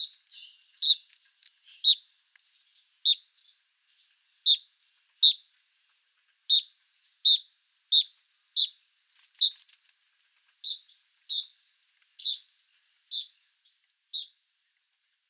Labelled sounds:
Canyon Wren (Catherpes mexicanus)
- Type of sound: call